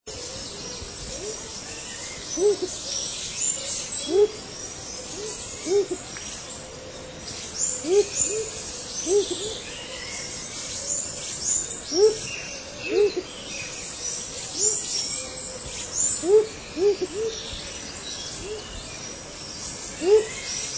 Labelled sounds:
Trinidad Motmot (Momotus bahamensis)
- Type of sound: call
- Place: near Arnos Vale, Tobago, Trinidad & Tobago
- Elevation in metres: 40
- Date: 2002-11-29 06:30
- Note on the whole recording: Notes after recording